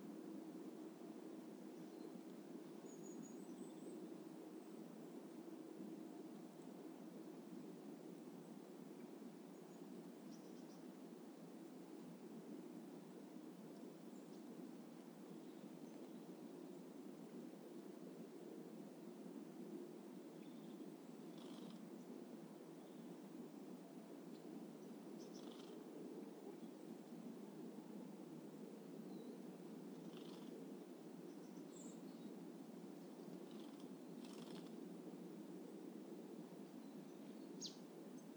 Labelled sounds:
Redwing (Turdus iliacus)
- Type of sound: call